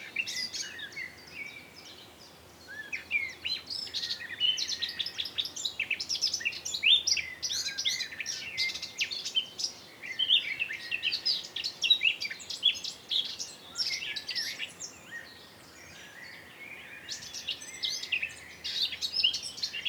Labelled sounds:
Eurasian Blackcap (Sylvia atricapilla)
- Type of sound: song